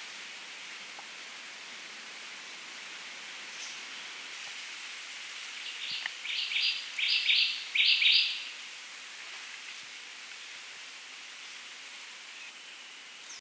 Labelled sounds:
Evergreen Forest Warbler (Bradypterus lopezi)